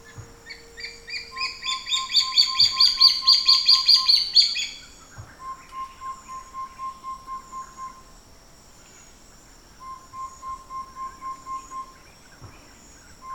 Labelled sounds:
African Pied Hornbill (Lophoceros fasciatus)
- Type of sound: call
- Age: adult
- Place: Zika Forest (near Kisubi), Wakiso, Central Region, Uganda
- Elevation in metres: 1100
- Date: 2005-11-26 10:30
- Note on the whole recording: No modification. Edge of forest and swamp